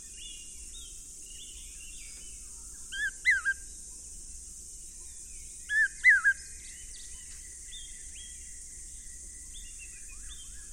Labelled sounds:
Common Hawk-Cuckoo (Hierococcyx varius)
- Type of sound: call
- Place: Bondla Wildlife Sanctuary, North Goa, Goa, India
- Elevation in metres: 320
- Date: 2009-04-20 07:30